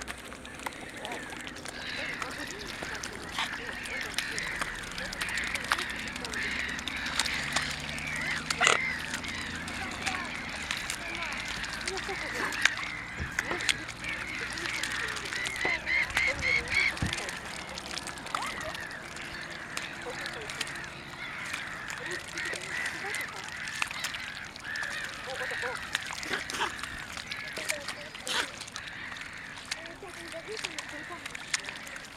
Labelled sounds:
Mute Swan (Cygnus olor)
- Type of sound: call